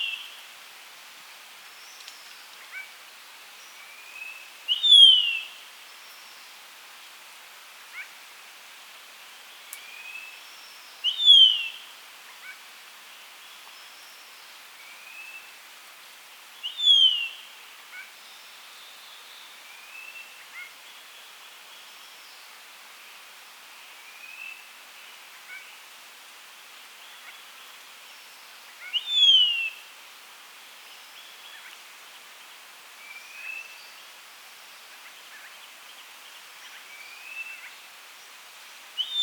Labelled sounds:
Waller's Starling (Onychognathus walleri)
- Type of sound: call